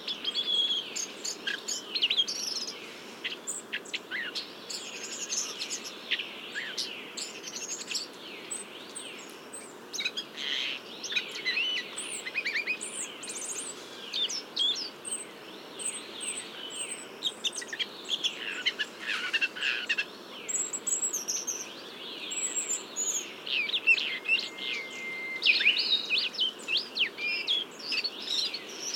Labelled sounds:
Ferruginous Flycatcher (Muscicapa ferruginea)
- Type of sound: song
- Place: Nanheng, Taiwan
- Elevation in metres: 1000
- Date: 2020-04-13 04:30